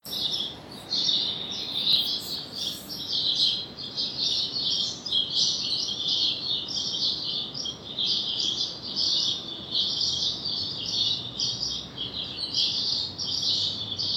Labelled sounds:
House Sparrow (Passer domesticus)
- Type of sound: dawn song
- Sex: male
- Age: adult
- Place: Batman Park, Melbourne, City of Melbourne, Victoria, Australia
- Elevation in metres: 0
- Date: 2022-12-26 05:32
- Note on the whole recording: songs of 2 or 3 individuals given from dense foliage of trees in middle of city plaza surrounded by buildings